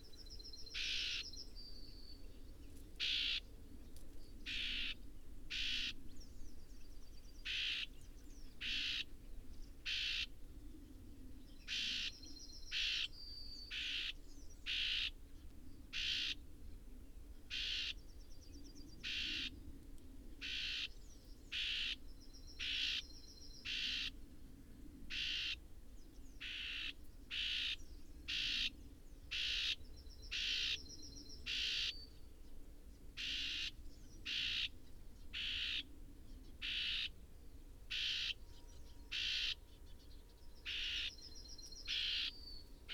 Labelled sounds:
Common Whitethroat (Curruca communis)
- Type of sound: call